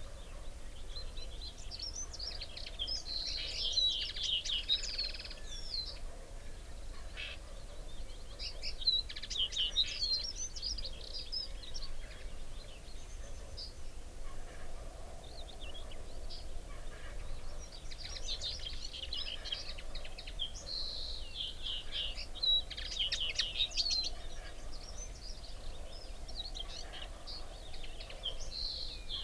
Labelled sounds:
Common Linnet (Linaria cannabina)
- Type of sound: song